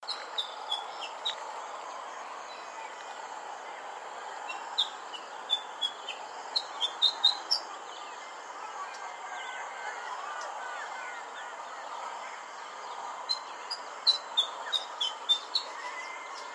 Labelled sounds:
Olive Sunbird (Cyanomitra olivacea)
- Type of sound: song
- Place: Port St Johns (near Agate Terrace), Transkei District, Eastern Cape, South Africa
- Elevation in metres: 300
- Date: 2018-03-25 07:00